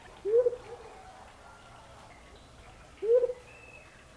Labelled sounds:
Amazonian Motmot (Momotus momota)
- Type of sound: song
- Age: adult
- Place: Parque Estadual Altamiro de Moura Pacheco, Goianápolis, Goiás, Brazil
- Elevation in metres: 800
- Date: 2022-11-20 5:42
- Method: in the hand